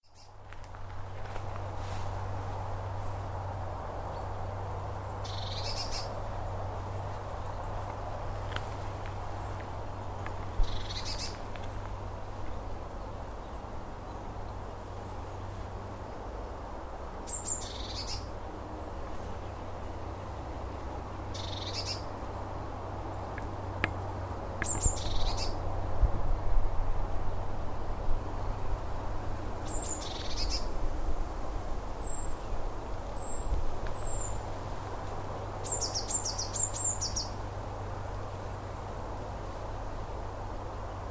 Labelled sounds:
Eurasian Blue Tit (Cyanistes caeruleus)
- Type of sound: call
- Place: Lurgan, Craigavon, Northern Ireland, United Kingdom
- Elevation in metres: 10
- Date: 2014-08-05 14:30